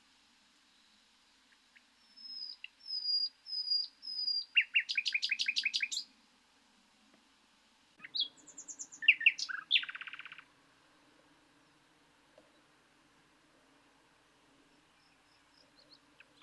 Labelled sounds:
Common Nightingale (Luscinia megarhynchos)
- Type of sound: song